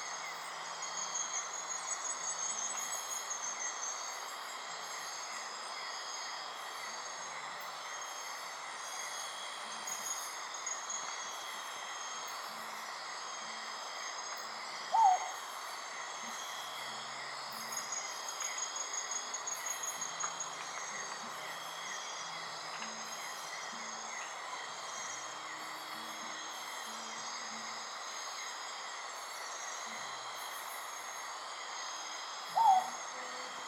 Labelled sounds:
Collared Scops Owl (Otus lettia)
- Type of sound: song